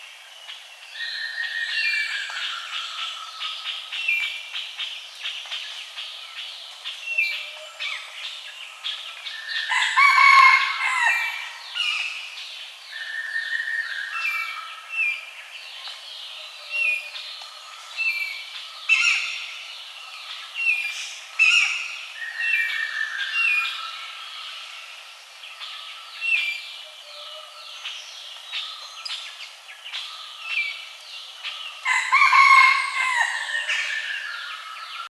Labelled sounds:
Red Junglefowl (Gallus gallus)
- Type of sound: song